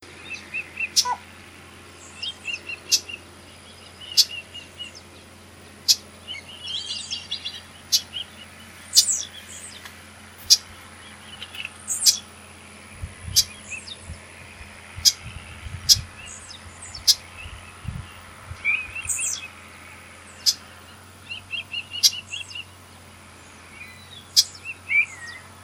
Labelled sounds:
Chestnut-capped Blackbird (Chrysomus ruficapillus)
- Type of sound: call
- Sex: female
- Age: adult
- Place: Setor Samambaia, mata seca, perto da UFG-Agronomia, Goiânia-Goiás, Brazil
- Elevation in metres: 750
- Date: 2022-01-24 9:28